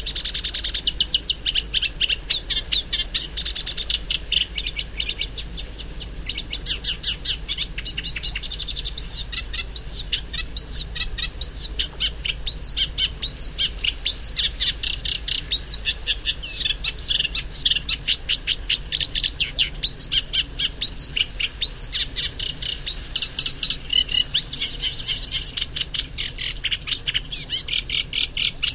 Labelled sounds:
Eurasian Reed Warbler (Acrocephalus scirpaceus)
- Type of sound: song